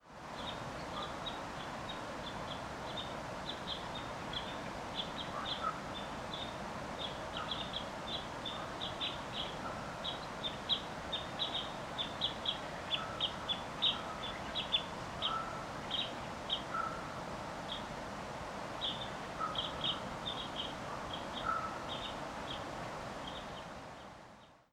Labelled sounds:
Parrot Crossbill (Loxia pytyopsittacus)
- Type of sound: flight call
- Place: Stor-Bränntjärnmyran, Vindeln Municipality, Västerbottens län, Sweden
- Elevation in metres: 220
- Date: 2020-10-16 07:00